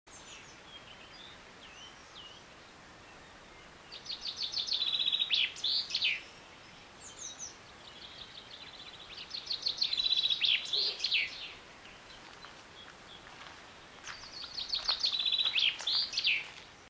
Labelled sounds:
Common Chaffinch (Fringilla coelebs)
- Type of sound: song
- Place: ruta galaroza-castaños del robledo, huelva, andalucía, Spain
- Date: 2015-06-01